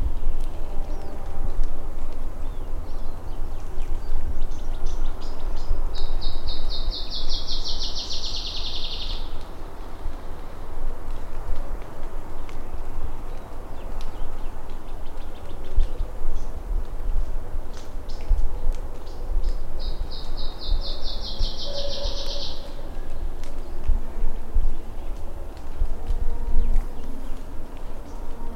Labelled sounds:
Black-crested Warbler (Myiothlypis nigrocristata)
- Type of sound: song